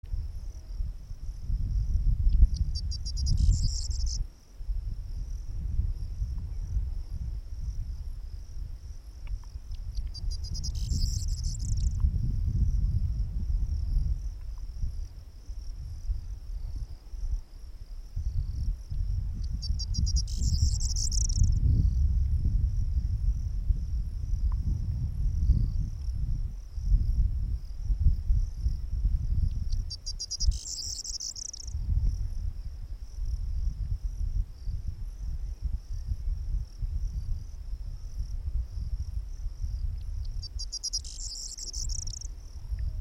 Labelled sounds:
Corn Bunting (Emberiza calandra)
- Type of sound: song
- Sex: male
- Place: Akpınar Köyü, Başmakçı, Afyonkarahisar, Turkey
- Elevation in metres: 850
- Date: 2018-04-22 11:30
- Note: The bird was in the nesting area